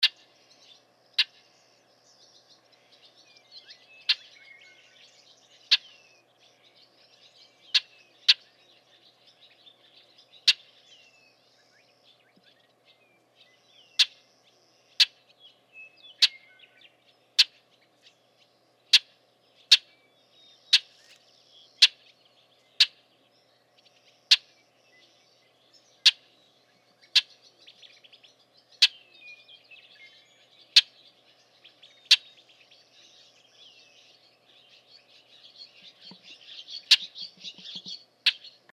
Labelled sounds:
Brewer's Blackbird (Euphagus cyanocephalus)
- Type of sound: call
- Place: Old Post No. 43 (near Fir Mountain), Division No. 3, Saskatchewan, Canada
- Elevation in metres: 850
- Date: 2014-06-08 06:47